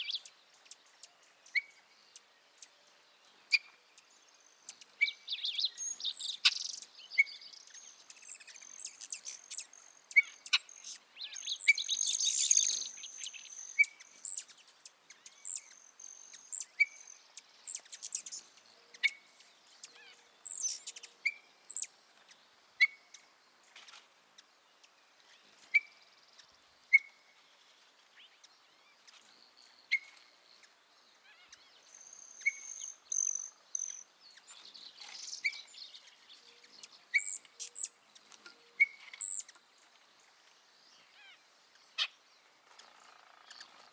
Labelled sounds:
Scott's Oriole (Icterus parisorum)